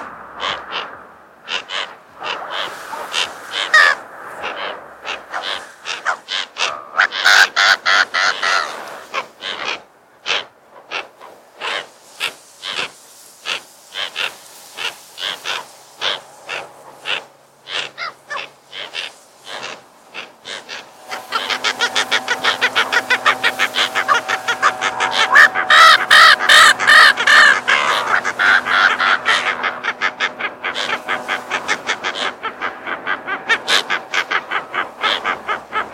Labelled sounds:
Slender-billed Gull (Chroicocephalus genei)